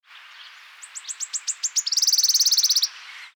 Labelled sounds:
Wood Warbler (Phylloscopus sibilatrix)
- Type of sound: song
- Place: Wageningen, Wageningen, Gelderland, Netherlands
- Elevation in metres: 20
- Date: 2013-04-21 12:00